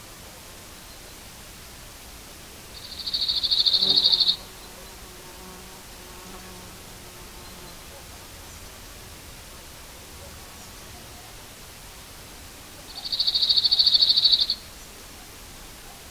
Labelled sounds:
Cirl Bunting (Emberiza cirlus)
- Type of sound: song